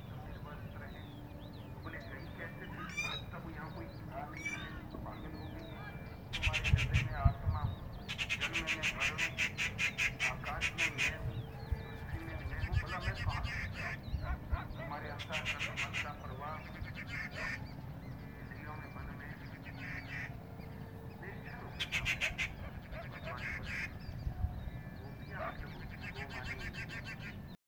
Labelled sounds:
Rufous Treepie (Dendrocitta vagabunda)